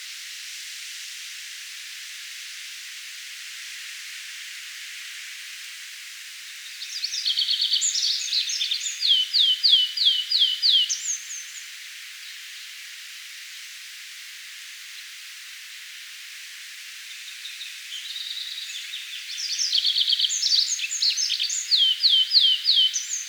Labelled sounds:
Olive-backed Pipit (Anthus hodgsoni)
- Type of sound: song